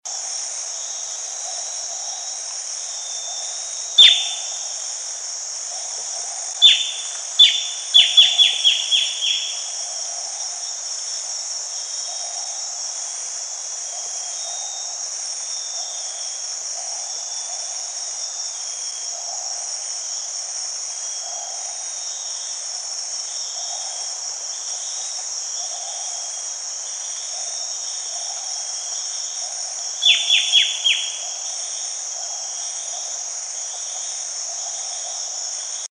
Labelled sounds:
Rufous-capped Antthrush (Formicarius colma)
- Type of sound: alarm call
- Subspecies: colma
- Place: PNN Amacaycau, Leticia, Amazonas, Colombia
- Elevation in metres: 110
- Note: I believe this is an alarm call